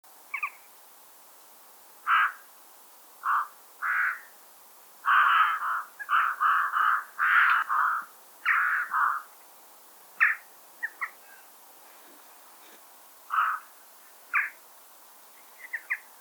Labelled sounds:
Rook (Corvus frugilegus)
- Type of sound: call
- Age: adult
- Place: Feldmark zw. Stoffen und Pitzling, Landsberg am Lech, Upper Bavaria, Bavaria, Germany
- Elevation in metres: 650
- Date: 2021-12-31 15:32
- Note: More than 50 Rooks, together with 30 Western Jackdaws in the field, communicating from time to time which each other